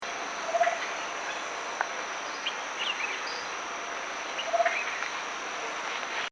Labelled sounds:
Lühder's Bushshrike (Laniarius luehderi)
- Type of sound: call
- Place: Buhoma2, Bwindi Impenetrable Forest, Uganda
- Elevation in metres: 1480
- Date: 2010-06-14 14:50
- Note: very soft recording